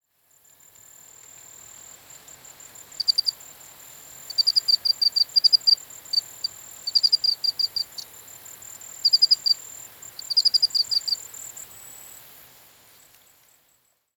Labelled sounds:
Oceanic field cricket (Teleogryllus oceanicus)
- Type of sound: calling song
- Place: Jiuduansha Wetland National Nature Reserve, Shanghai, China
- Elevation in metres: 0
- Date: 2023-09-06 22:06